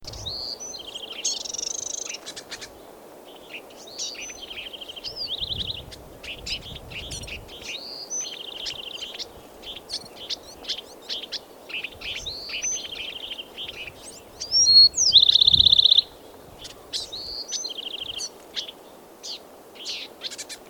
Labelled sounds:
Bewick's Wren (Thryomanes bewickii)
- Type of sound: call, song
- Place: Prescott National Forest (near Prescott), Yavapai, Arizona, United States
- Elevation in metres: 1700
- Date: 2014-03-10 14:00
- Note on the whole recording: Four individuals in territorial dispute